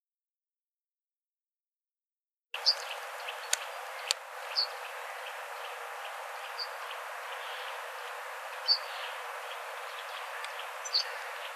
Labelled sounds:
Yellowhammer (Emberiza citrinella)
- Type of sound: call